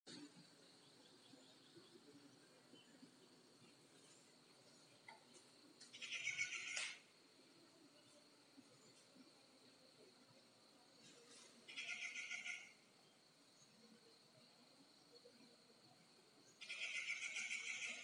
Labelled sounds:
Rufous Treepie (Dendrocitta vagabunda)
- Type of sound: song
- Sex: male
- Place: Payyavoor, Kannur, Kerala, India
- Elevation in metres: 50
- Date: 2022-08-14 11:30
- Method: field recording, in the hand